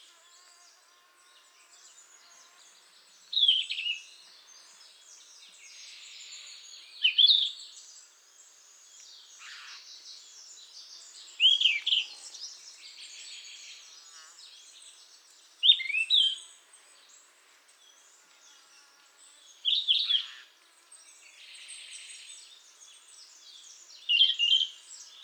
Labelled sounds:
Yellow-rumped Flycatcher (Ficedula zanthopygia)
- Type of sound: song